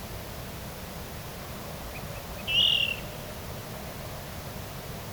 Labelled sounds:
Water Rail (Rallus aquaticus)
- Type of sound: nocturnal flight call
- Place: Marki, Wołomin County, Masovian Voivodeship, Poland
- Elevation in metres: 80
- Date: 2021-04-19 03:30